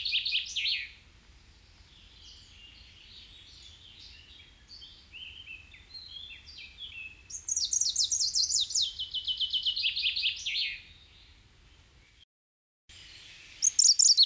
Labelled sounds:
Greenish Warbler (Phylloscopus trochiloides)
- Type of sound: song